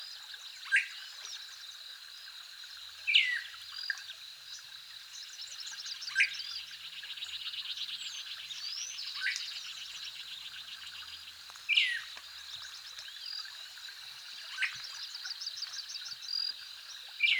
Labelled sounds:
Blue Mockingbird (Melanotis caerulescens)
- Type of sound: imitation, song
- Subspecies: caerulescens
- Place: San Agustín Etla, San Agustín Etla, Oaxaca, Mexico
- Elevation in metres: 1800
- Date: 2022-06-21 09:49